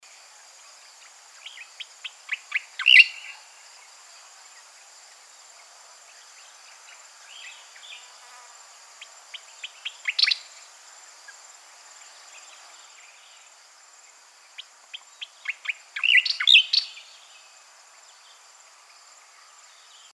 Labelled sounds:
Striated Grassbird (Megalurus palustris)
- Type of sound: song
- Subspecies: palustris
- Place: Mt Ijen access road, Kabupaten Banyuwangi, Jawa Timur, Indonesia
- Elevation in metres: 1000
- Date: 2019-02-21 11:19